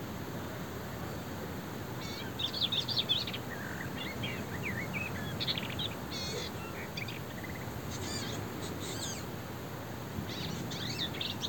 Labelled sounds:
Garden Warbler (Sylvia borin)
- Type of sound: song